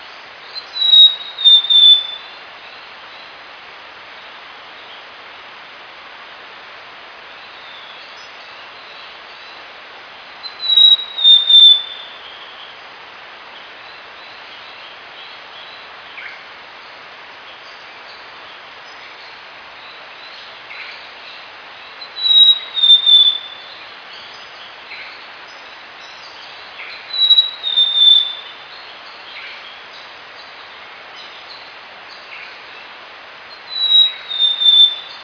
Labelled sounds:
Swynnerton's Robin (Swynnertonia swynnertoni)
- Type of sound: song